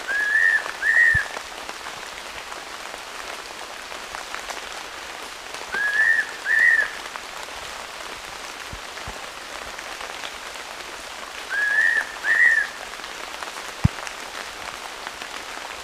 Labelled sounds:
Fairy Pitta (Pitta nympha)
- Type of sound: song